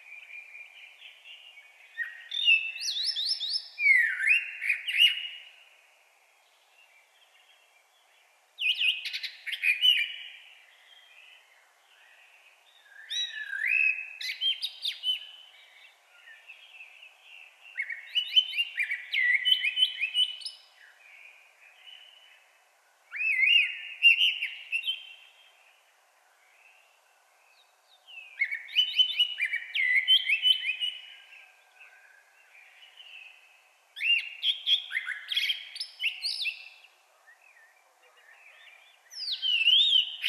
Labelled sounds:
Chinese Blackbird (Turdus mandarinus)